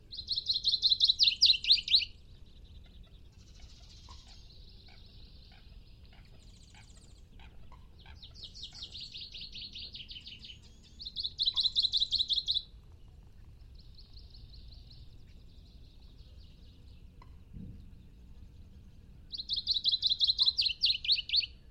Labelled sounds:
Black-polled Yellowthroat (Geothlypis speciosa)
- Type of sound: song
- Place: Ciénegas del Lerma, México, Mexico
- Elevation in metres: 2600
- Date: 2015-06-21 08:00
- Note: id 100% sure